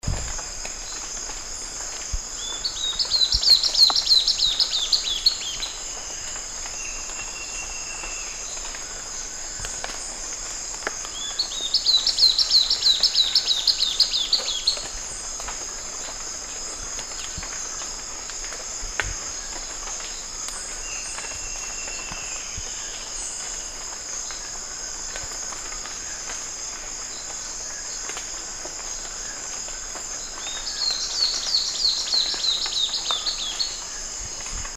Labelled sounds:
Spot-backed Antbird (Hylophylax naevius)
- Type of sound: song
- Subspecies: ochraceus
- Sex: male
- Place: Trairão, Para, Brazil
- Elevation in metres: 110
- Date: 2011-07-22 08:00